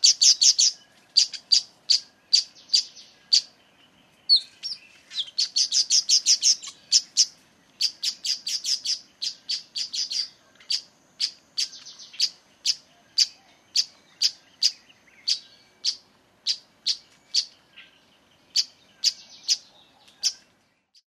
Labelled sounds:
Southern Brown-throated Weaver (Ploceus xanthopterus)